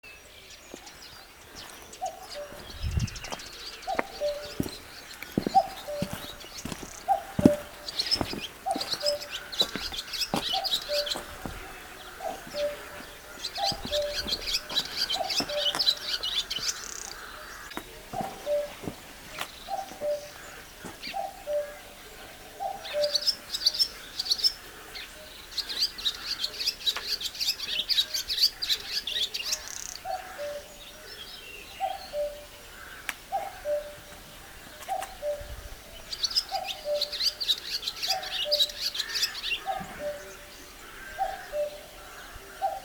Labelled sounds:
Barn Swallow (Hirundo rustica)
- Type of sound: song
- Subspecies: gutturalis
- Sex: male
- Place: Spassky District, Primorsky Krai, Russian Federation
- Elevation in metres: 70
- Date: 2015-05-22 06:30